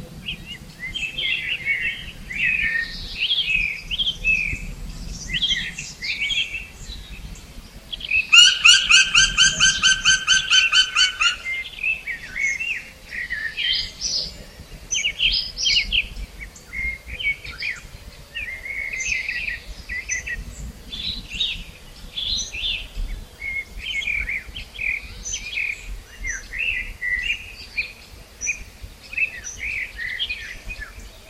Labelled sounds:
Black Woodpecker (Dryocopus martius)
- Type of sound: song